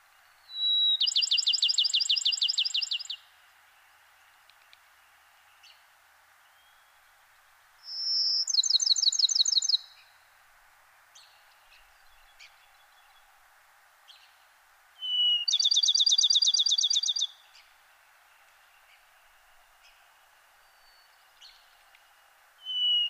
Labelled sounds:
Bachman's Sparrow (Peucaea aestivalis)
- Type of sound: song